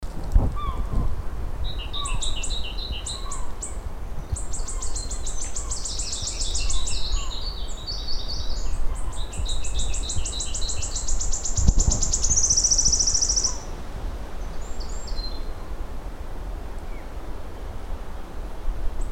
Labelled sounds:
Wood Warbler (Phylloscopus sibilatrix)
- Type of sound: song
- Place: Radøy, Hordaland, Norway
- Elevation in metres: 30
- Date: 2014-05-14 10:00